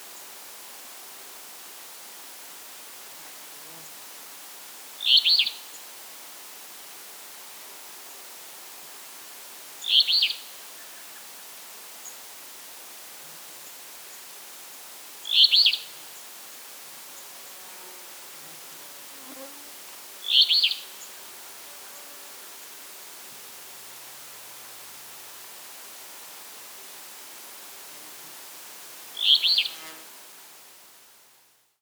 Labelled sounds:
Alder Flycatcher (Empidonax alnorum)
- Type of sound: song